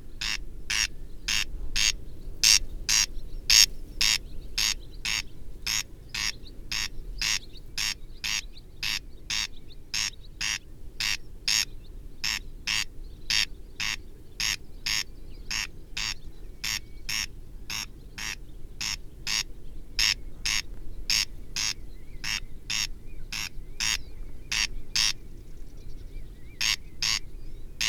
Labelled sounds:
Corn Crake (Crex crex)
- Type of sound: song